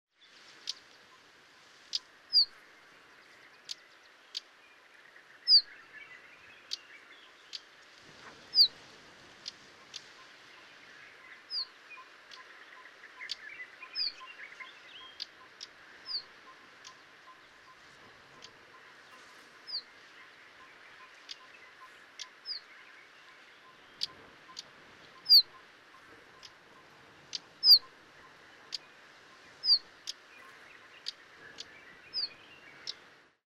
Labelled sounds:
African Stonechat (Saxicola torquatus)
- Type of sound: call
- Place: Nyachisala Forest, Kakoma, Mwinilunga, Northwestern Province, Zambia
- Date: 2019-09-19 08:30